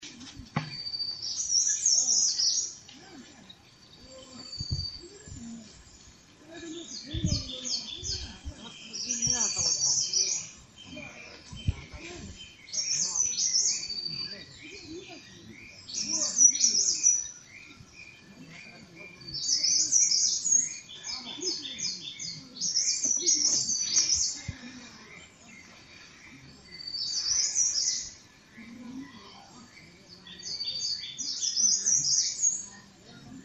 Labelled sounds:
Kloss's Leaf Warbler (Phylloscopus ogilviegranti)
- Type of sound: song
- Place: Hongkou, Dujiangyan, Sichuan, China
- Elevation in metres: 1300
- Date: 2019-06-19 12:30
- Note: Not very sure about the identity